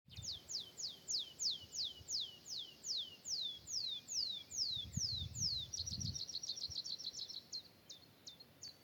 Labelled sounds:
Tree Pipit (Anthus trivialis)
- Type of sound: flight call, song
- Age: adult
- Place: Sila National Park, Province of Cosenza, Calabria, Italy
- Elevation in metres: 1600
- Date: 2023-06-05 10:16
- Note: B.d.-1°